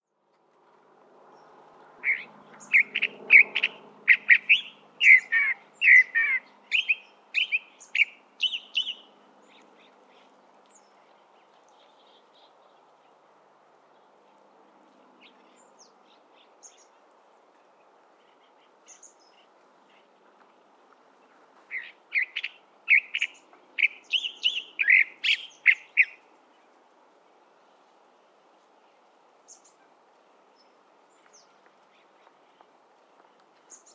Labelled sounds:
California Thrasher (Toxostoma redivivum)
- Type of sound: flight call, imitation, song
- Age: adult
- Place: Atascadero, San Luis Obispo County, California, United States
- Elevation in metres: 240
- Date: 2020-01-11 14:20
- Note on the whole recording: Residental area near artificial lake. (Sennheiser ME 62 omni mic, 24 inch Roché parabola, Marantz PMD 661 recorder.)